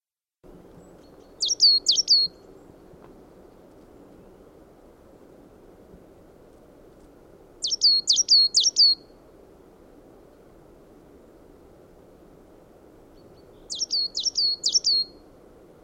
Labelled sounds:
Coal Tit (Periparus ater)
- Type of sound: song
- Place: Loučná nad Desnou, Czech Republic
- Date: 2011-03-05 10:25